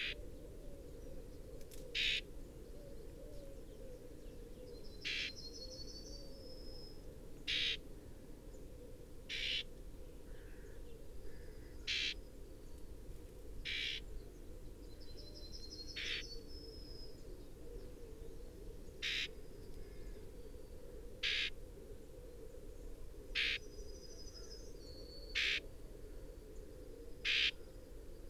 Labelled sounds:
Common Whitethroat (Curruca communis)
- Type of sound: call